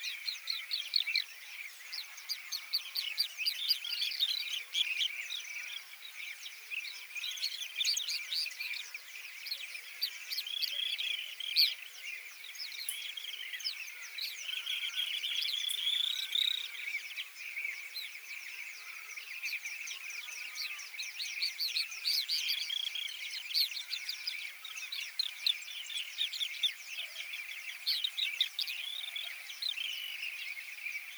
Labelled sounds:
Horus Swift (Apus horus)
- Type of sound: call